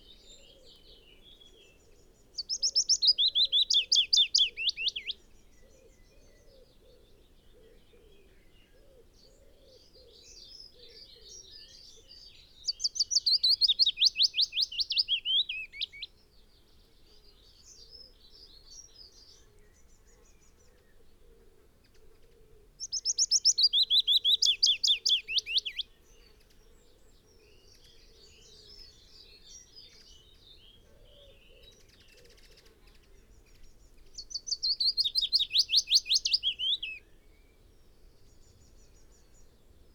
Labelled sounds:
Willow Warbler (Phylloscopus trochilus)
- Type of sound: song